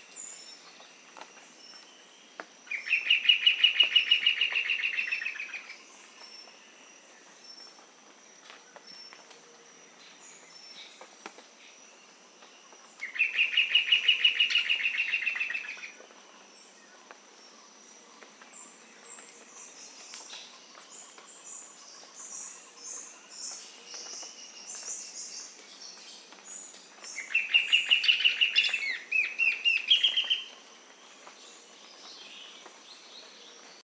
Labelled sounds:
Dusky Antbird (Cercomacroides tyrannina)
- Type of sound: song